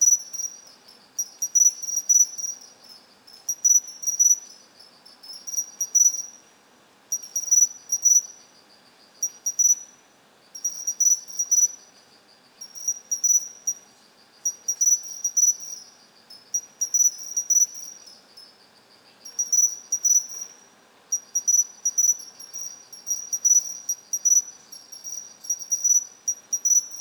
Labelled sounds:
Xenogryllus marmoratus
- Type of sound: calling song